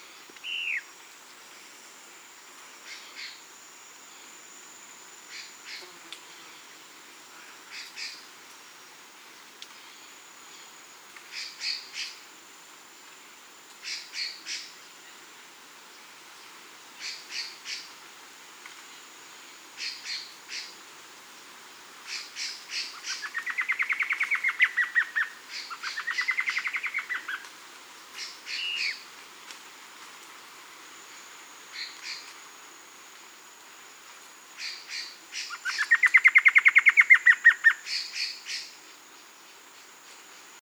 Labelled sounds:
Large-billed Antwren (Herpsilochmus longirostris)